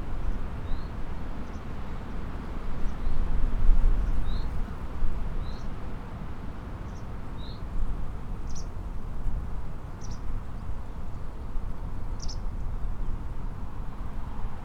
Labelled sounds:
White Wagtail (Motacilla alba)